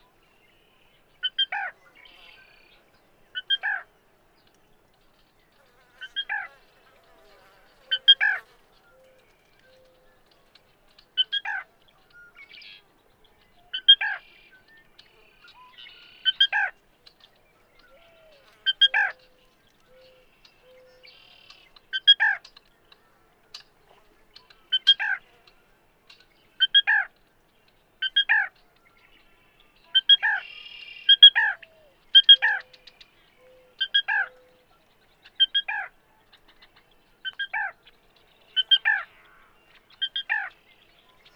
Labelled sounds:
Black Rail (Laterallus jamaicensis)
- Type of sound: song